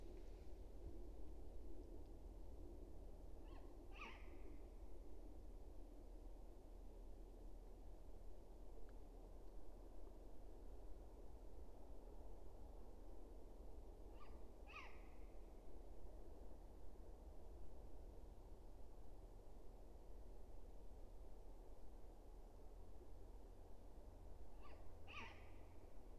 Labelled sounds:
Great Grey Owl (Strix nebulosa)